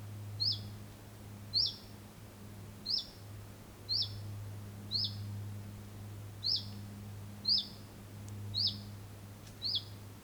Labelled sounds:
Common Chiffchaff (Phylloscopus collybita)
- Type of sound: call